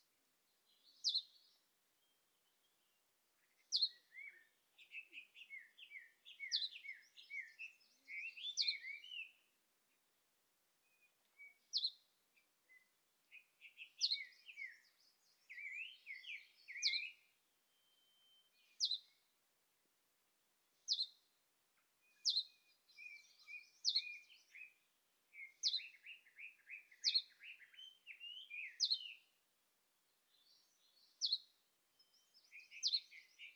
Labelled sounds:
Russet Sparrow (Passer cinnamomeus)
- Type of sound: call